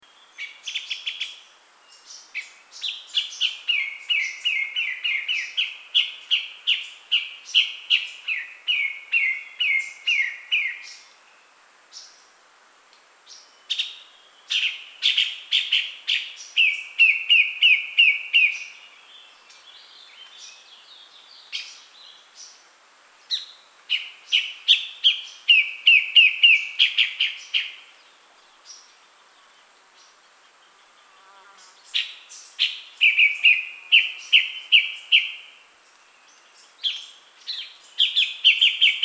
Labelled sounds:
Sharpe's Greenbul (Phyllastrephus alfredi)
- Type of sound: song
- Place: Chowo Forest patch, Nyika NP, Malawi
- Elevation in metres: 2200
- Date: 2015-12-02 10:24